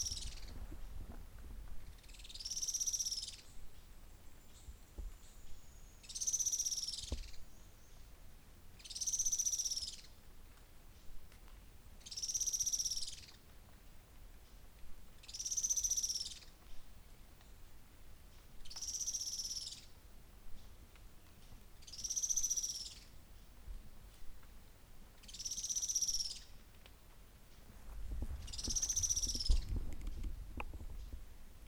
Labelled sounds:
Olive Spinetail (Cranioleuca obsoleta)
- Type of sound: song